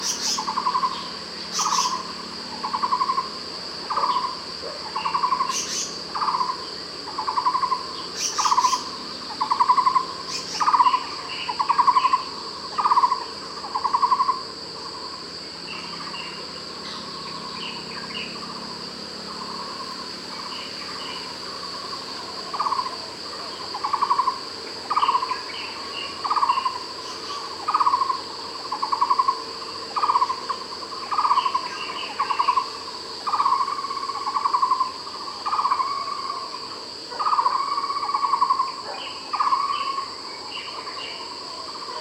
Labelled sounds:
Taiwan Barbet (Psilopogon nuchalis)
- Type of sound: song
- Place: Beinan Cultural Park, Taiwan
- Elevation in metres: 50
- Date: 2020-04-23 06:30